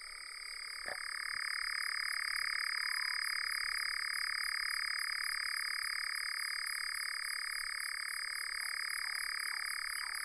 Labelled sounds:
Long-tailed Nightjar (Caprimulgus climacurus)
- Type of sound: song